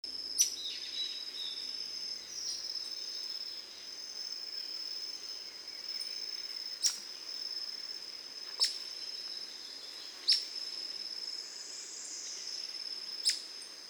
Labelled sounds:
Olivaceous Woodcreeper (Sittasomus griseicapillus)
- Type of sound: call
- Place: PP Urugua-i, Misiones, Argentina
- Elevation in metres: 320
- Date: 2002-11-20 07:31